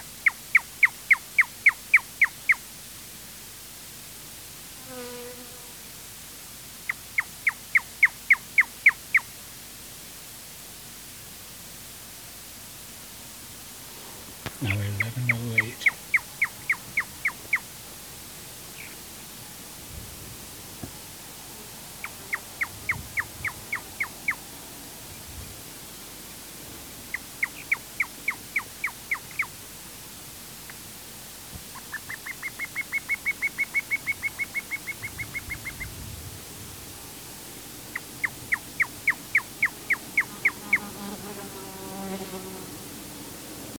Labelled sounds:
Sandy Gallito (Teledromas fuscus)
- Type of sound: song